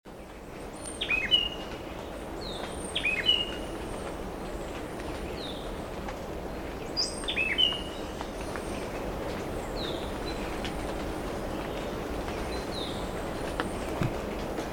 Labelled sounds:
Grey-breasted Wood Wren (Henicorhina leucophrys)
- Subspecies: leucophrys
- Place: PNN Cueva de los Guácharos, Colombia
- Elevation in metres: 1810
- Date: 2001-01-11